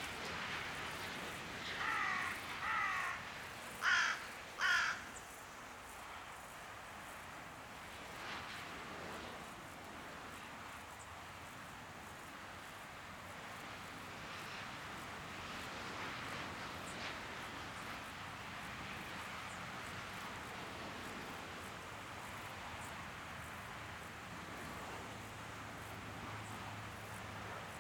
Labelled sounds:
Carrion Crow (Corvus corone)
- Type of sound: call